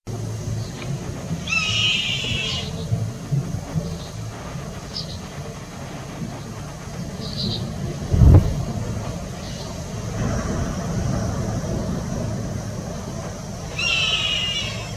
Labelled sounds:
Swainson's Hawk (Buteo swainsoni)
- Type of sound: call
- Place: Departamento de Soriano - Parque Bartolomé Hidalgo, Uruguay
- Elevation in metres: 50
- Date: 2020-02-20 17:00